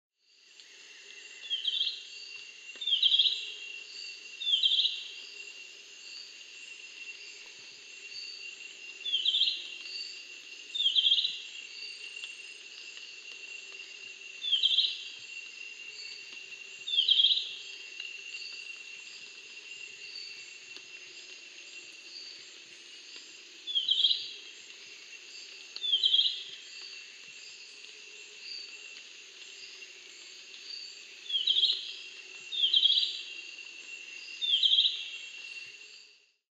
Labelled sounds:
Guianan Tyrannulet (Zimmerius acer)
- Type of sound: song
- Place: Mozeskreek area, W Suriname, Suriname
- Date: 2014-03-15 06:15